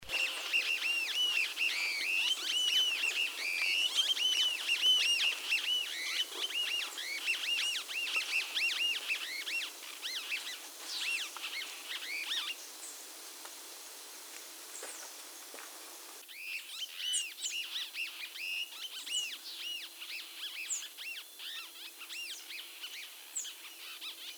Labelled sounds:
Three-toed Jacamar (Jacamaralcyon tridactyla)
- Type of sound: song
- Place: Alem Paraiba, SW of, Rio de Janeiro state, Brazil
- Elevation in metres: 850
- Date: 2006-11-17 12:20
- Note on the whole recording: Pair responding to playback. Perched high in tree in semi-deciduous forest scraps along road. Wag tails and bob heads when vocalizing. Recordings edited (starts of duet bouts cut off)